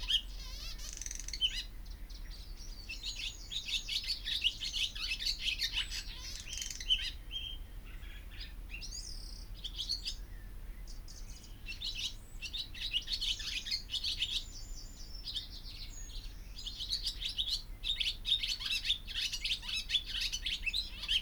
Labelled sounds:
Barn Swallow (Hirundo rustica)
- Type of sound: song